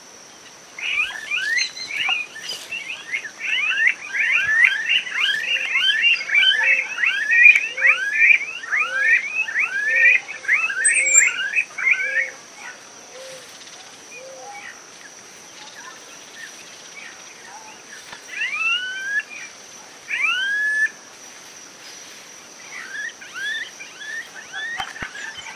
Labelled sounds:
Smooth-billed Ani (Crotophaga ani)
- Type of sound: song
- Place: Estreito, Maranhão Fazenda Posse, Brazil
- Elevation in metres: 300
- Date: 2019-07-17 7:45